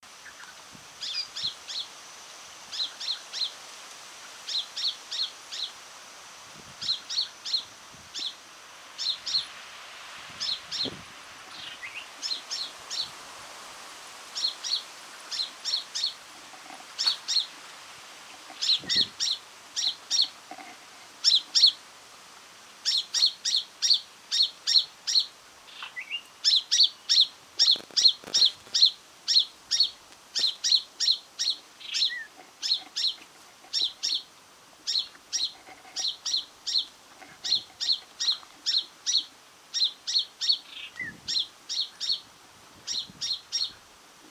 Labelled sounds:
Brown-throated Sunbird (Anthreptes malacensis)
- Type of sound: song
- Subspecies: malacensis
- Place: Tambon Ko Khwang, Amphoe Mueang Chanthaburi, Chang Wat Chanthaburi, Thailand
- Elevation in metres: 0
- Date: 2019-08-21 10:02